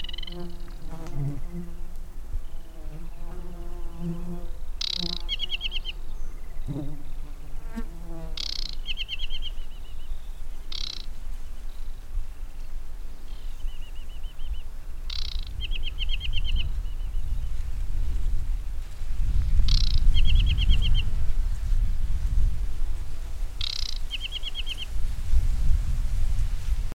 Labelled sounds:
Aquatic Warbler (Acrocephalus paludicola)
- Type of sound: song